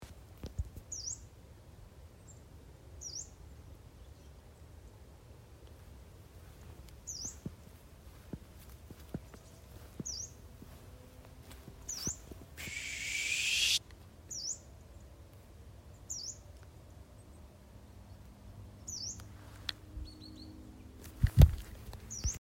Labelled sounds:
Yellow-browed Warbler (Phylloscopus inornatus)
- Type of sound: call
- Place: Bentveld, Zandvoort, Noord-Holland, Netherlands
- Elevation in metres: 10
- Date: 2002-09-28 13:00